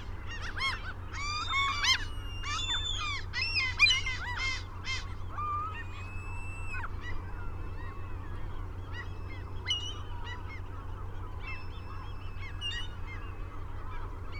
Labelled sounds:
Common Gull (Larus canus)